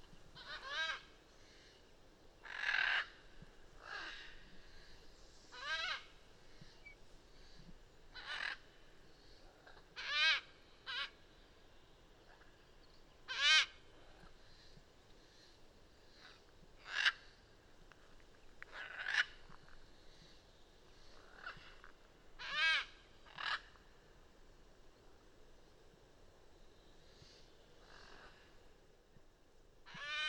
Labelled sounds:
Military Macaw (Ara militaris)
- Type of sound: call